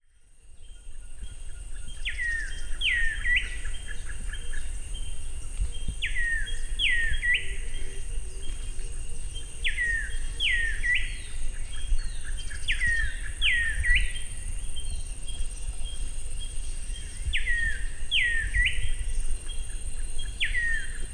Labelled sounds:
African Emerald Cuckoo (Chrysococcyx cupreus)
- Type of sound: song
- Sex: male
- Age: adult
- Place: New Eddubiase Forest South entrance, Ghana
- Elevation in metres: 180
- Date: 2023-08-13 09:30
- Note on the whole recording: Bird singing from high in tree near road; another singing in far distance